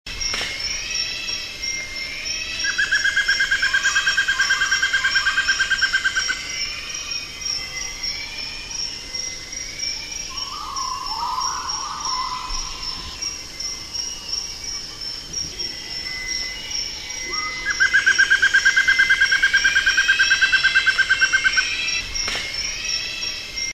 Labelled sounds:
Olive-backed Woodpecker (Gecinulus rafflesii)
- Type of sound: call
- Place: Meratus, East Kalimantan, Borneo, Indonesia
- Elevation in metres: 150
- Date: 1997-09-06